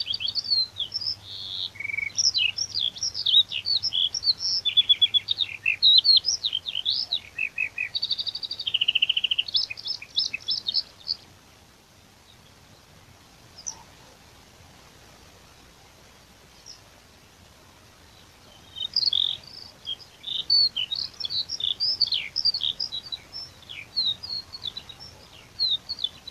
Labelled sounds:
Eurasian Skylark (Alauda arvensis)
- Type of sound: song